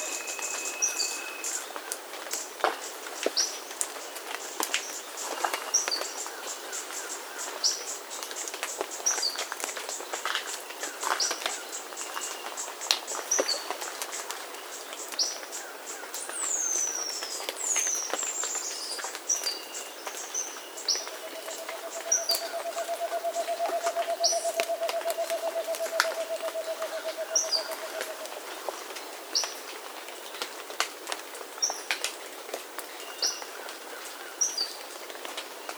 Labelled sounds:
Cloud-forest Screech Owl (Megascops marshalli)
- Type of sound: song